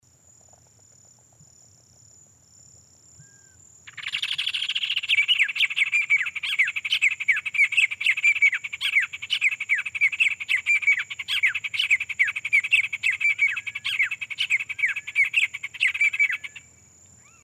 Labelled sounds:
White-rumped Tanager (Cypsnagra hirundinacea)
- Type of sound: song
- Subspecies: pallidigula
- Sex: female, male
- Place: Ferreira Gomes, Amapá, Brazil
- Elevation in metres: 70
- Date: 2017-06-23 09:00